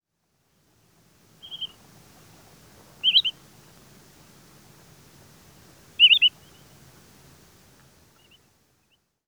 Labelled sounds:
Terek Sandpiper (Xenus cinereus)
- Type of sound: call, flight call
- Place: Jiuduansha Wetland National Nature Reserve, Shanghai, China
- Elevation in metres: 0
- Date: 2023-09-07 18:30